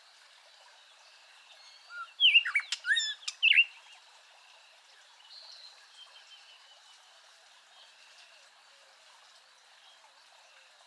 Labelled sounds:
Blue Mockingbird (Melanotis caerulescens)
- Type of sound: imitation, song
- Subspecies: caerulescens
- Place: San Pablo Etla, San Pablo Etla, Oaxaca, Mexico
- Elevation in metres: 1700
- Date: 2021-07-06 08:00